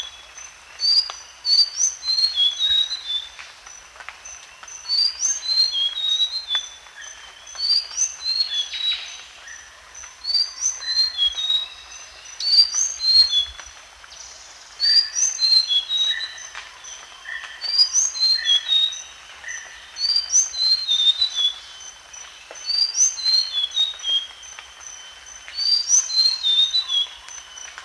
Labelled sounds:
Grey-chested Jungle Flycatcher (Cyornis umbratilis)
- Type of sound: song